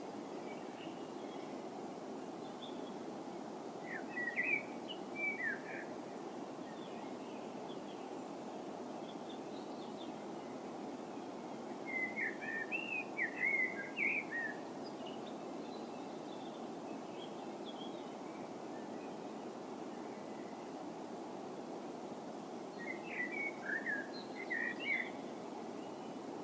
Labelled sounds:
Common Blackbird (Turdus merula)
- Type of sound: song